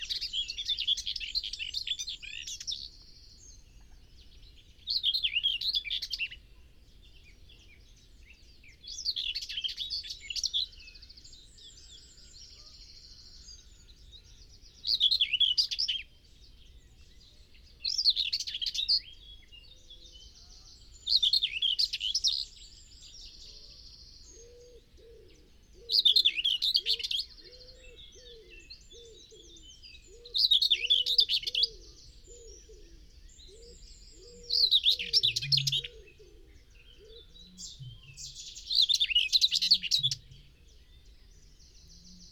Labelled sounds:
Common Whitethroat (Curruca communis)
- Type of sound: song
- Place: Mendip District (near Westhay), Somerset, England, United Kingdom
- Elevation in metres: 0
- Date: 2017-05-13 05:36